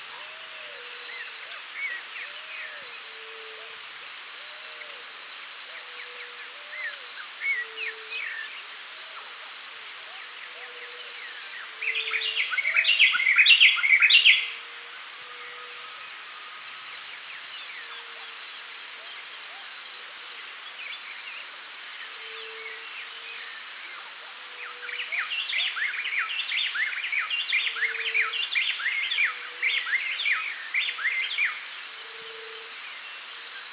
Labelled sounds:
Buff-breasted Wren (Cantorchilus leucotis)
- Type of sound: duet